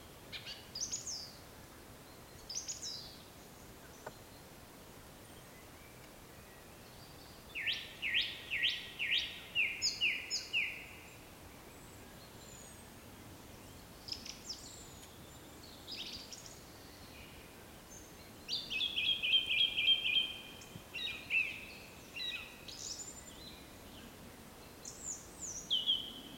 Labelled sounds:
Song Thrush (Turdus philomelos)
- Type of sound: song